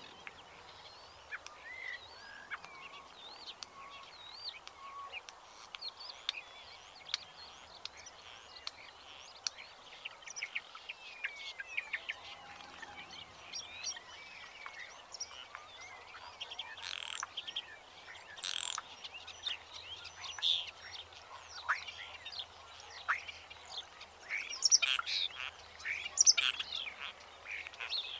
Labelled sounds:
Spotless Starling (Sturnus unicolor)
- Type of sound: song